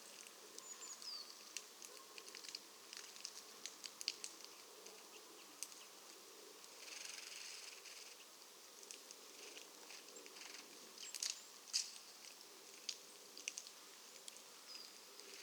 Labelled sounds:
Red Crossbill (Loxia curvirostra)